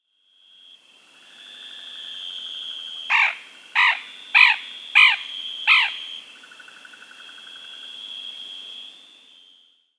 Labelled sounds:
Australian Owlet-nightjar (Aegotheles cristatus)
- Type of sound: call
- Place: Mutawintji National Park, New South Wales, Australia
- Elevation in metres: 220
- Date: 2016-09-07 23:30